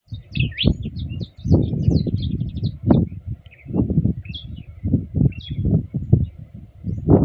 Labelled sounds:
Singing Cisticola (Cisticola cantans)
- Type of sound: song
- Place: Mandegee farm, oloitoktok, Kenya
- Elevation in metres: 1500
- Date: 2021-01-04 13:48